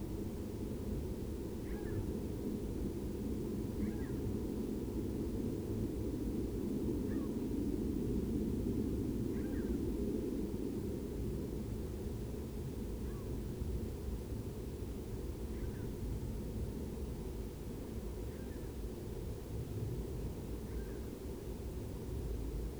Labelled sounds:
Mediterranean Gull (Ichthyaetus melanocephalus)
- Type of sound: nocturnal flight call
- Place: Otegem, Belgium
- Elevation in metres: 30
- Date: 2023-03-11 00:03